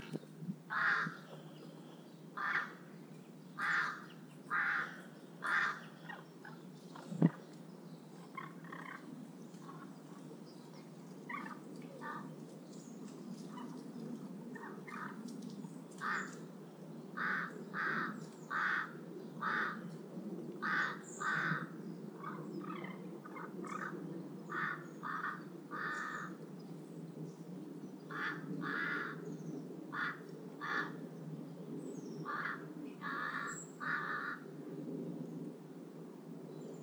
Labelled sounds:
Carrion Crow (Corvus corone)
- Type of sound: aberrant, call
- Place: Bobingen / Schwettinger -in Bayern, Germany
- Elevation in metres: 516
- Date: 2022-10-18